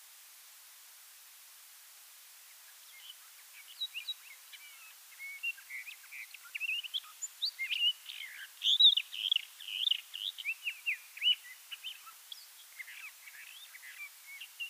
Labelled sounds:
Grey Thrasher (Toxostoma cinereum)
- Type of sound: song